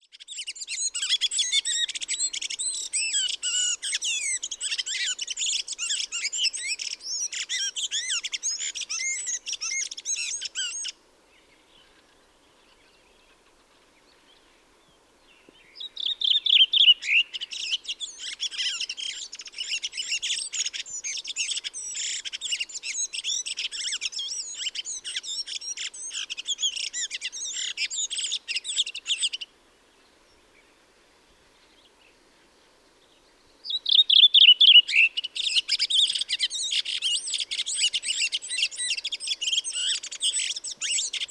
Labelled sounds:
Redwing (Turdus iliacus)
- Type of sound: alarm call, song
- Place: Sandvika, Lierne, Trøndelag, Norway
- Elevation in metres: 480
- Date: 2021-05-12 12:30
- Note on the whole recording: Same bird as 671498